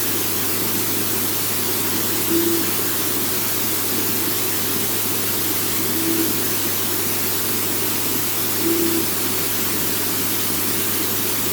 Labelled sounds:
Long-eared Owl (Asio otus)
- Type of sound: song